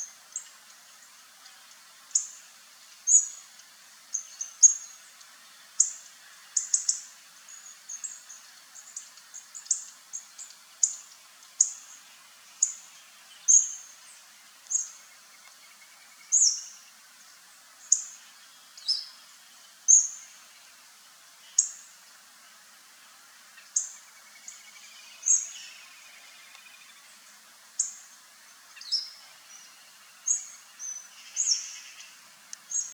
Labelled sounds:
Hawfinch (Coccothraustes coccothraustes)
- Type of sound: call